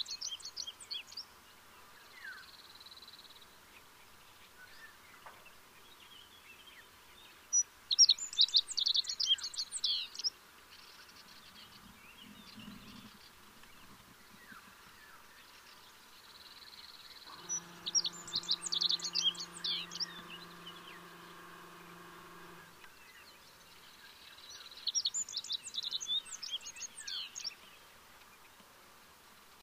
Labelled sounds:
Rock Bunting (Emberiza cia)
- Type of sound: song